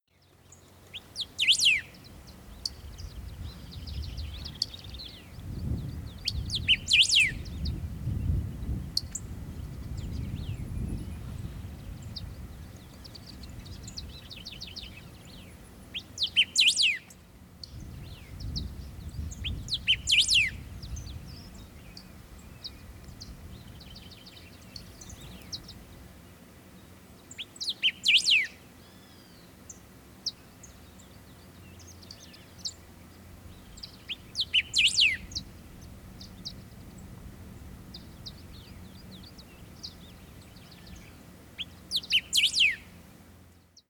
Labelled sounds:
Golden-billed Saltator (Saltator aurantiirostris)
- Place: Departamento de Rivera, Uruguay
- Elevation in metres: 200
- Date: 2020-10-07 10:30